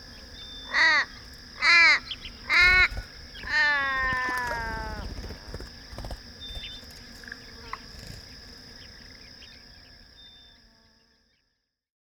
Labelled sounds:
Australian Raven (Corvus coronoides)
- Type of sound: call